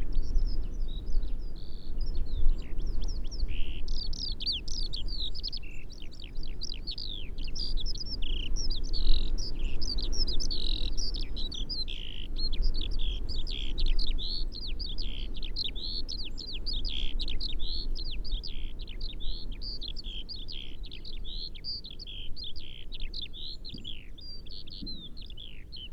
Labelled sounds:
Eurasian Skylark (Alauda arvensis)
- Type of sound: song